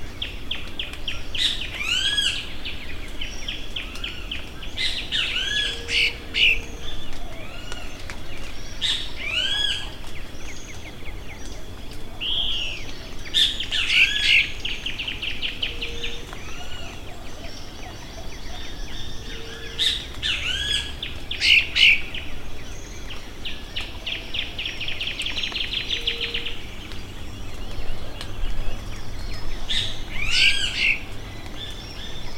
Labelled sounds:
Pale-breasted Thrush (Turdus leucomelas)
- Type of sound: call